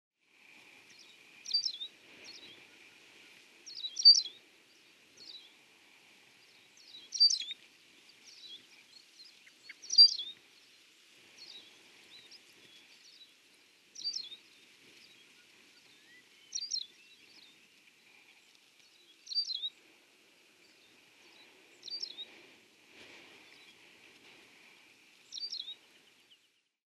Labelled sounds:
Berthelot's Pipit (Anthus berthelotii)
- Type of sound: song
- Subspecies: berthelotii
- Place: Paul do Serra, Madeira, Portugal
- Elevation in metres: 1400
- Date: 2017-06-03 12:00